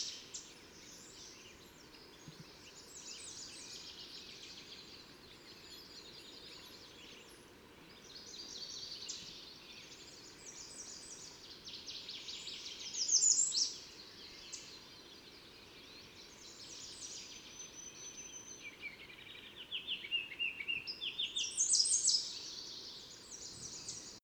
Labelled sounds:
American Redstart (Setophaga ruticilla)
- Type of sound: song